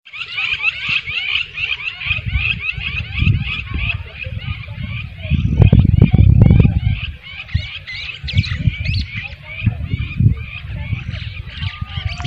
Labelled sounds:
Crowned Lapwing (Vanellus coronatus)
- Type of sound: flight call
- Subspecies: coronatus
- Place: Mandegee farm, oloitoktok, Kenya
- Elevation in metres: 1500
- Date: 2021-05-26 18:01